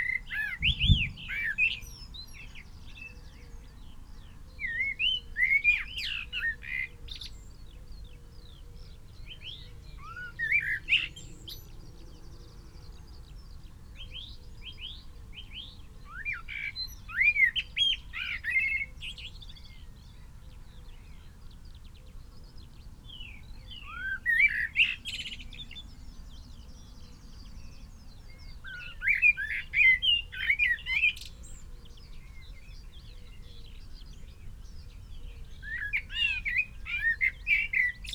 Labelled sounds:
Common Blackbird (Turdus merula)